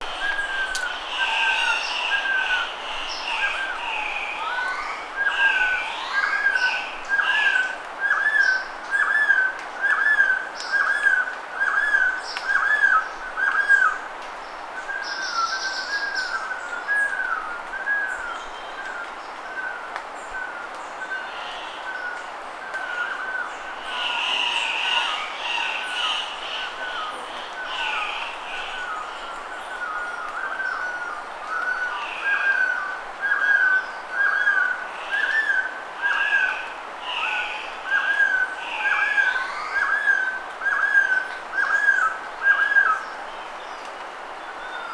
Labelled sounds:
Golden-headed Quetzal (Pharomachrus auriceps)
- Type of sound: song
- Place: Paz de las Aves, Pichincha, Ecuador
- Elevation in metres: 1800
- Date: 2023-11-13 06:46